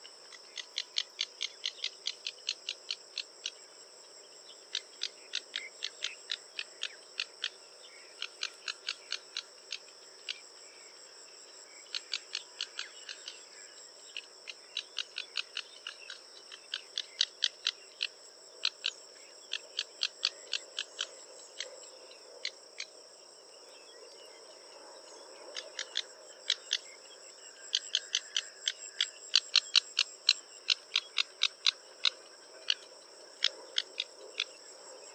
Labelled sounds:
Black-browed Reed Warbler (Acrocephalus bistrigiceps)
- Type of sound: call
- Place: Mai Po Nature Reserve, New Territories, Hong Kong, China
- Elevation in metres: 5
- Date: 2021-10-19 07:30
- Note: Reed marsh. Normalised, 12dB HP 600Hz